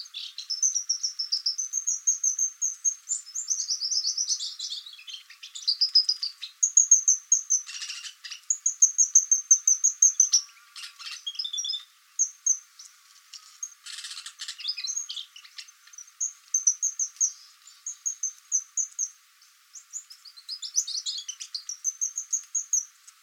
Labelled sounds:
Black-throated Sparrow (Amphispiza bilineata)
- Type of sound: call